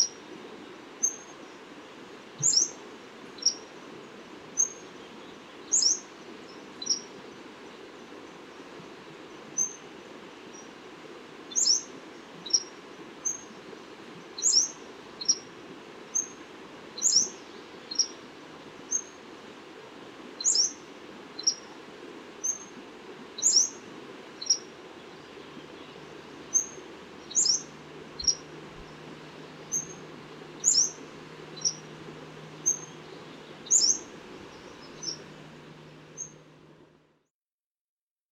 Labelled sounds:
Pacific-slope Flycatcher (Empidonax difficilis)
- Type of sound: song